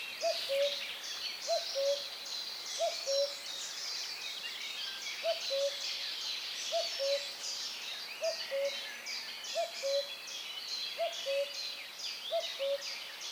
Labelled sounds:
Common Cuckoo (Cuculus canorus)
- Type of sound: song
- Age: adult
- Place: Ammerdamm Ost (near Fischen), Weilheim-Schongau, Oberbayern, Bayern, Germany
- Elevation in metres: 550
- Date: 2010-06-27 05:05
- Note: cut of a longer Soundscape